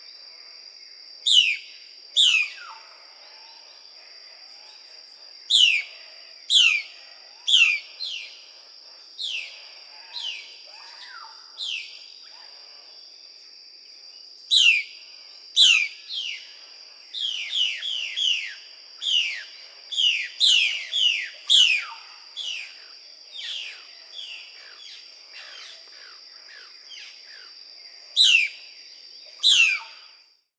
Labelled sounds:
Violaceous Jay (Cyanocorax violaceus)
- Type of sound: call
- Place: Reserva Natural La Isla Escondida, Orito, Putumayo, Colombia
- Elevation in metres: 850
- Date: 2019-01-01 10:00